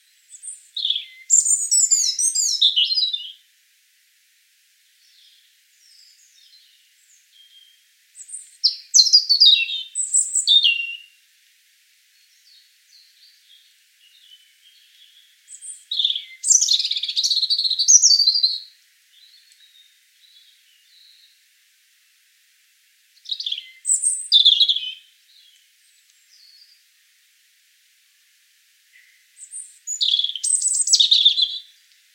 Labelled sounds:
European Robin (Erithacus rubecula)
- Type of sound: song
- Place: Tombeek Kerkstraat (near Overijse), Vlaams-Brabant, Vlaanderen, Belgium
- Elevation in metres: 10
- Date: 2020-03-25 10:00